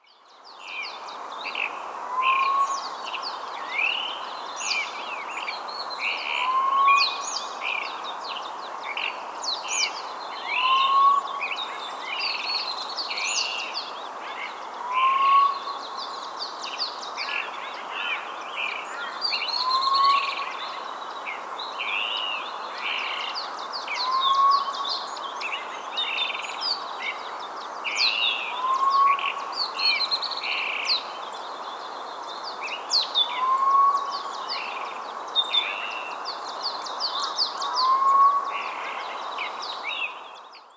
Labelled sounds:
Hill Partridge (Arborophila torqueola)
- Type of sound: song
- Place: Sindhupalchok (near Helambu), Bagmati, Central Region, Nepal
- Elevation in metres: 3500
- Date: 2013-03-08 08:30